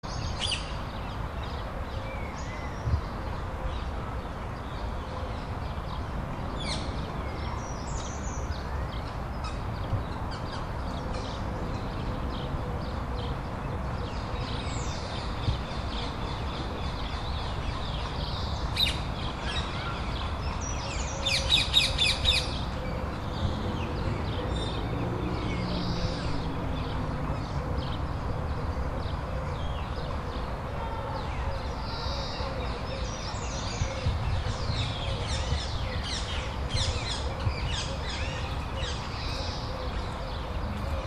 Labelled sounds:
Rose-ringed Parakeet (Psittacula krameri)
- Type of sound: call, flight call
- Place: parque de maría luisa, sevilla, andalucía, Spain
- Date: 2014-02-19